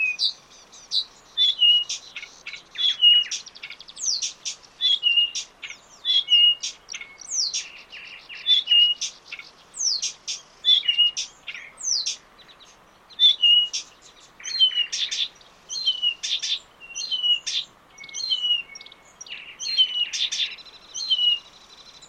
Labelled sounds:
Blyth's Reed Warbler (Acrocephalus dumetorum)
- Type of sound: song